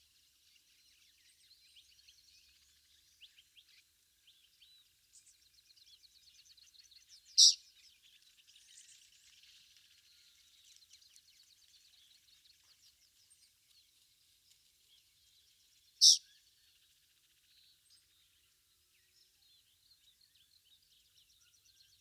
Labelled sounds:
Blue Grosbeak (Passerina caerulea)
- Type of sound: call